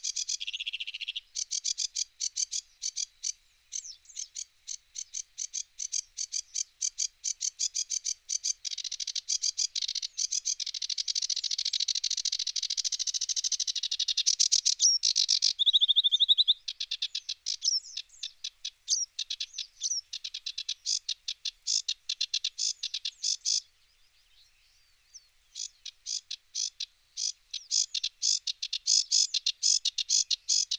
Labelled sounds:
Sedge Warbler (Acrocephalus schoenobaenus)
- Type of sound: song